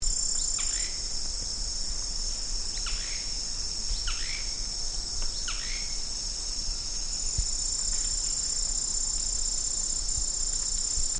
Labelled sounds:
Blue-crowned Manakin (Lepidothrix coronata)
- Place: Ecuador Shiripuno Amazon Lodge, Huaorani reserve, border of Orellana and Pasta, Ecuador
- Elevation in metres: 230
- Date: 0000-07-29 9:20